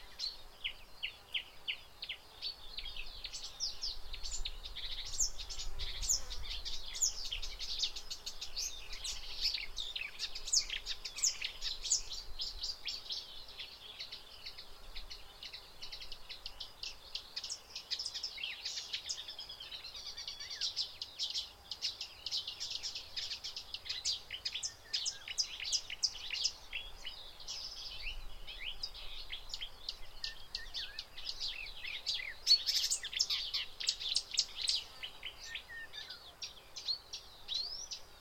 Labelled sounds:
Marsh Warbler (Acrocephalus palustris)
- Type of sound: song